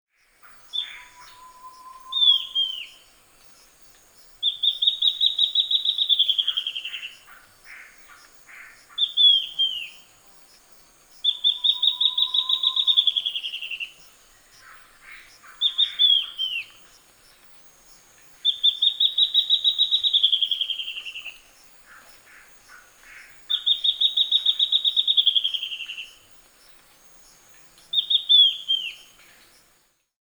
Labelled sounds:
Rufous-faced Antbird (Myrmelastes rufifacies)
- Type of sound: call, song
- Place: Cristalino Jungle Lodge, MT, Brazil
- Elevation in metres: 200
- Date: 2011-09-01 15:50
- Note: In response to playback of own voice. In understory dominated by bamboo